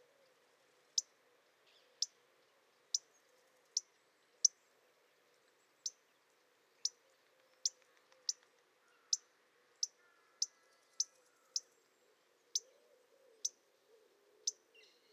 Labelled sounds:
Common Grasshopper Warbler (Locustella naevia)